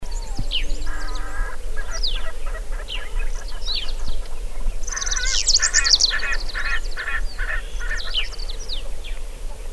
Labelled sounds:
Erckel's Spurfowl (Pternistis erckelii)
- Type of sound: call
- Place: Jemma Escarpment, Ethiopia
- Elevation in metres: 1700
- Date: 2011-10-31 06:11